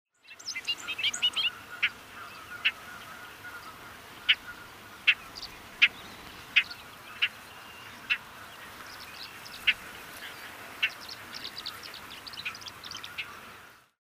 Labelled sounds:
Bobolink (Dolichonyx oryzivorus)
- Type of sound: call, song
- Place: Horicon Marsh, Dodge Co, Wisconsin, United States
- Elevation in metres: 260
- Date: 2011-05-18 11:53
- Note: end of song and chuck calls